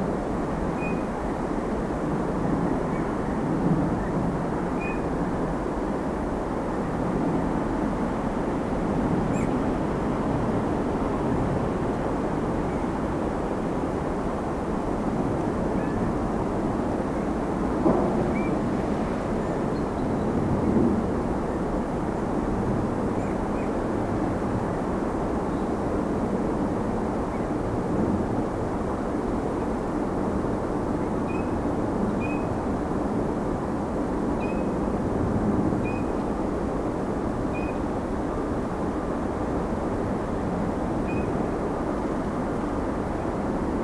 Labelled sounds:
Eurasian Bullfinch (Pyrrhula pyrrhula)